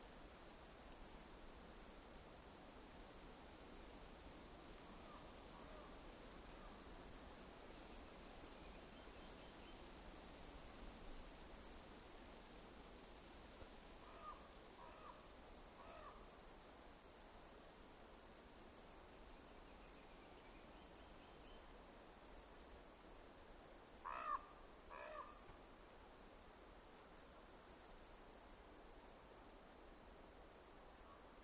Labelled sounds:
Northern Raven (Corvus corax)
- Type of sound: call
- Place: Florence Creek Lake, Alaska, United States
- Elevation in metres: 255
- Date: 2018-06-14